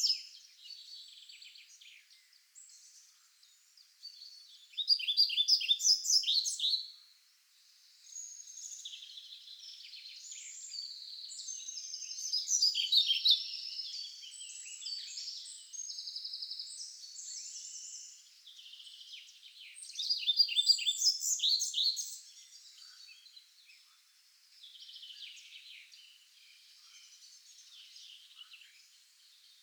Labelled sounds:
European Pied Flycatcher (Ficedula hypoleuca)
- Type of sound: song